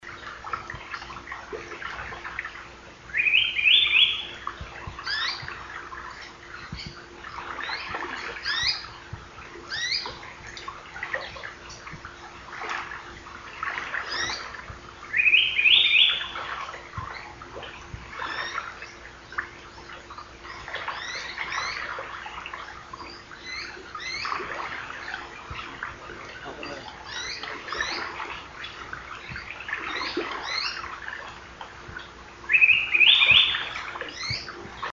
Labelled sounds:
Helmeted Manakin (Antilophia galeata)
- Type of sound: song
- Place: Uruçuí-preto river, Piauí state, Brazil
- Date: 2005-01-22 09:28